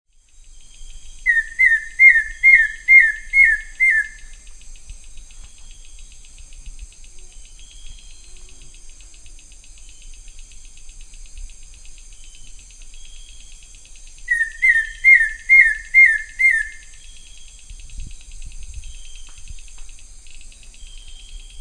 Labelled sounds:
White-shouldered Antbird (Percnostola melanoceps)
- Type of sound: song
- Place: Otorongo Lodge, Loreto, Peru
- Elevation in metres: 100
- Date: 2010-05-29 17:50